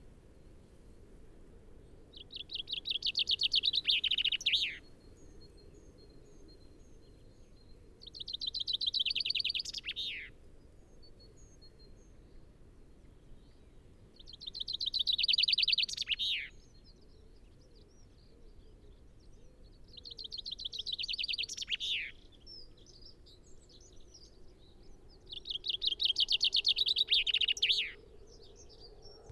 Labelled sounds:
Common Chaffinch (Fringilla coelebs)